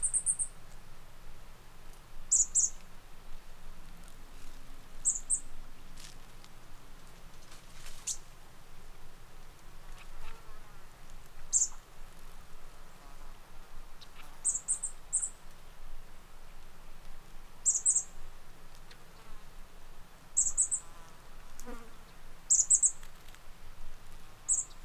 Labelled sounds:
Chestnut-backed Chickadee (Poecile rufescens)
- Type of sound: call